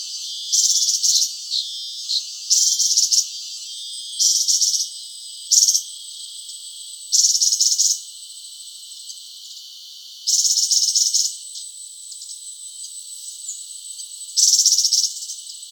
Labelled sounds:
Huet's Fulvetta (Alcippe hueti)
- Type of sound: alarm call
- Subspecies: hueti
- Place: 圣堂山风景区(SenTongSan Senic Area), Laibin, Guangxi, China
- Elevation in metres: 1700
- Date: 2022-07-27 09:05